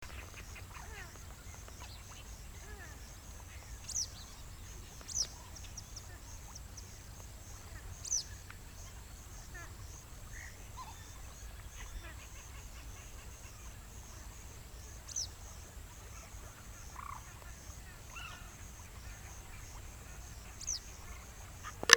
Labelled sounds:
Western Yellow Wagtail (Motacilla flava)
- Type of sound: call
- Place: Al Ahsa, Eastern Province, Saudi Arabia
- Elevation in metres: 110
- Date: 2020-09-11 06:30